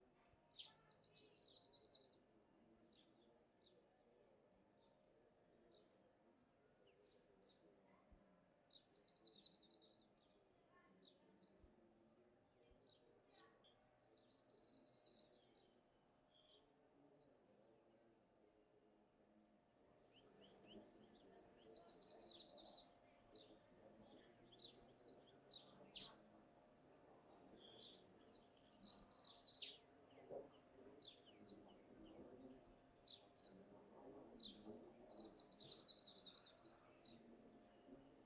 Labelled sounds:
Olive-capped Warbler (Setophaga pityophila)
- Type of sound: song
- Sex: male
- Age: adult
- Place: Calle Camilo Cienfuegos, Viñales, Viñales, Pinar del Río, Cuba
- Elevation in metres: 150
- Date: 2021-03-12 08:30
- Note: calling and perching in a mango´s tree, several times in the day, moving around, only a male was seen